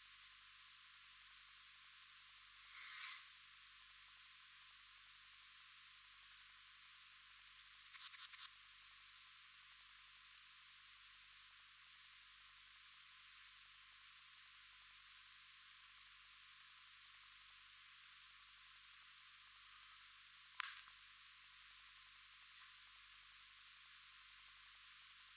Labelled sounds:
Uromenus maroccanus
- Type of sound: calling song